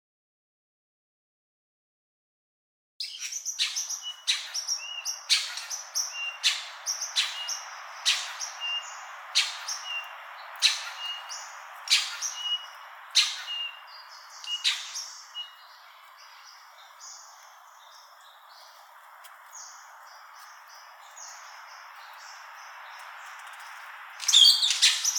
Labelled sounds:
Tooth-billed Bowerbird (Scenopoeetes dentirostris)
- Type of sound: call, dawn song
- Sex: male
- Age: adult
- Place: Crater Lakes National Park (Lake Barrine), Queensland, Australia
- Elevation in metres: 750
- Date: 2022-08-06 08:30
- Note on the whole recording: File normalized at -6db High pass filter at 250hz Gear : iPhone 12 with recorder app attached SC19 cable to Rode NTG Video mic and a dead cat . Bird 2.6 meters from its bower and approx 2.5 meter perched on horizontal branch sing frequently